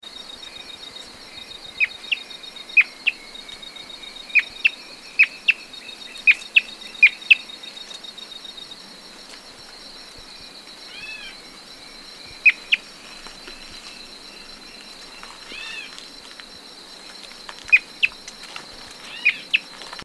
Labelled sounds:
Marsh Antwren (Formicivora acutirostris)
- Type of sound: canto
- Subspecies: paludicola
- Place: Brejos de Salesópolis, Salesopolis, São Paulo, Brazil
- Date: 2016-05-14 09:35